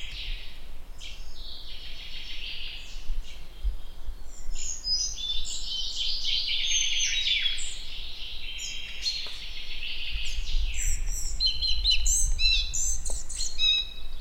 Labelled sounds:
Collared Flycatcher (Ficedula albicollis)